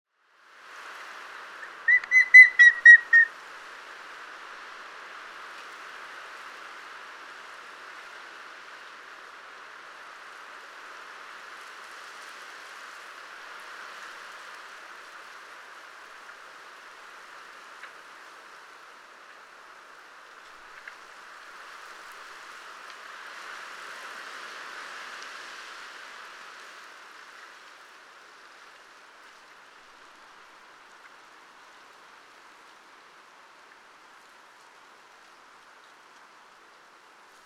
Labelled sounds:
Grey-headed Woodpecker (Picus canus)
- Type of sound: call
- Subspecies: canus
- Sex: male
- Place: Gmina Stary Brus (near Kołacze), Powiat włodawski, Lubelskie, Poland
- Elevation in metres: 160
- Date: 2021-04-05 06:00
- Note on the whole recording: Strong wind